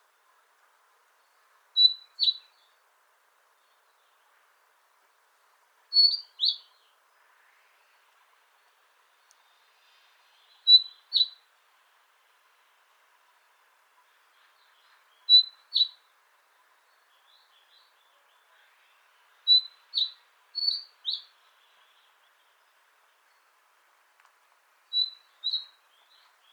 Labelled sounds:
Rufous-gorgeted Flycatcher (Ficedula strophiata)
- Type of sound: song